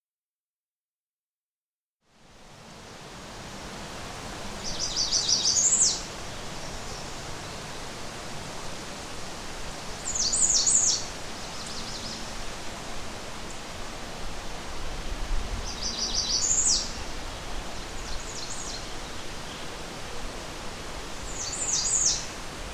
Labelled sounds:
American Redstart (Setophaga ruticilla)
- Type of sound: song
- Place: Fraser-Fort George E (near Prince George), Fraser-Fort George, British Columbia, Canada
- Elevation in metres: 650
- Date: 2016-06-12 13:57